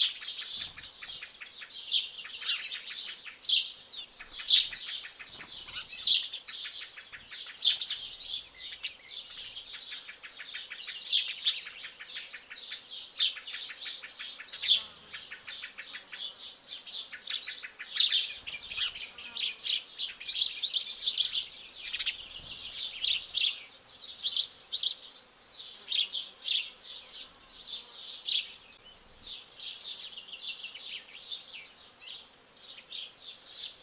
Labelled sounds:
House Sparrow (Passer domesticus)